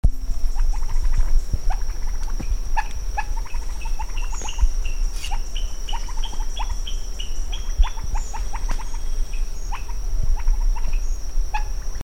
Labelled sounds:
Spot-winged Wood Quail (Odontophorus capueira)
- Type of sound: call
- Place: PROCOSARA, PN San Rafael, Paraguay
- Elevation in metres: 300
- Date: 2007-03-17
- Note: score for short series of calls